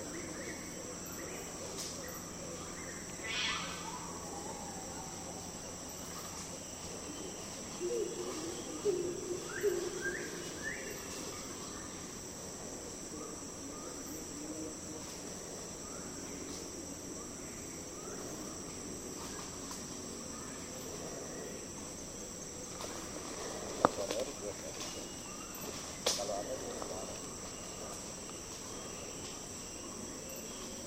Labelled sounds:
Pale-billed Sicklebill (Drepanornis bruijnii)